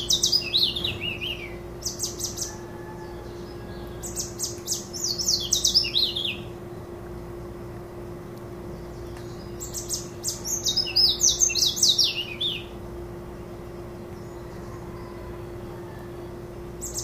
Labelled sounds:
Mangrove Warbler (Setophaga petechia)
- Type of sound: song